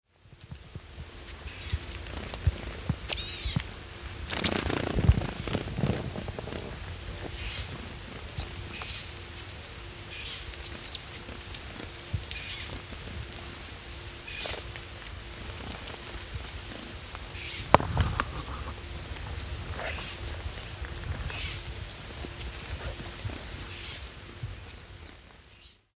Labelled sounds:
Ecuadorian Piculet (Picumnus sclateri)
- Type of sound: begging call, call
- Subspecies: sclateri
- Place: El Oro: Carcabon, Arenillas Ecological Reserve, Ecuador
- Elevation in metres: 20
- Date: 2002-08-03 11:15